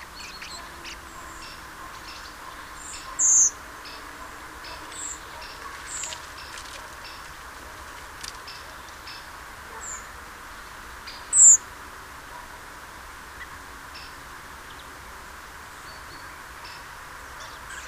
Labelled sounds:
Redwing (Turdus iliacus)
- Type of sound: subsong